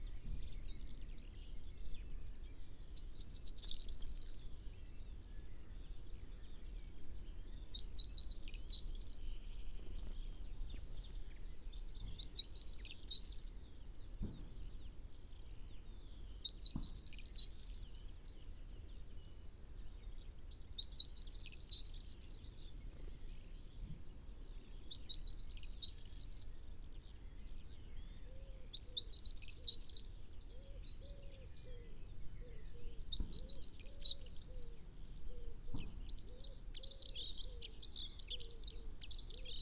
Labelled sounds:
Corn Bunting (Emberiza calandra)
- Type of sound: song